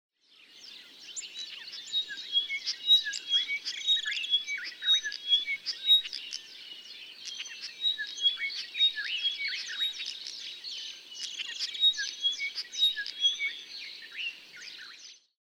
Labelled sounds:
Black-lored Cisticola (Cisticola nigriloris)